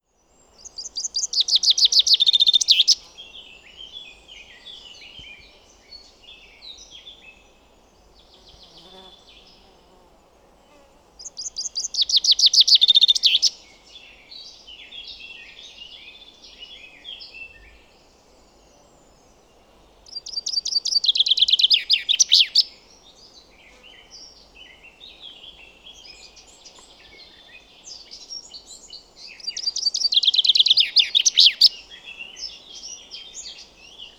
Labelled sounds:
Common Chaffinch (Fringilla coelebs)
- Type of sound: song
- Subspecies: coelebs
- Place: Puilaurens, Aude, Occitanie, France
- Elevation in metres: 950
- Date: 2020-06-28 10:45